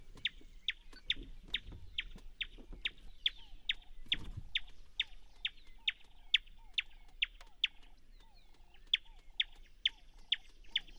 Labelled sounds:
Grey Wren-Warbler (Calamonastes simplex)
- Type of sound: song
- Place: Tsavo West. NV Ngulia. Taita-Taveta County, Kenya
- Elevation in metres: 900
- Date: 2022-11-21 10:30
- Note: Fast speed song (about 2/s)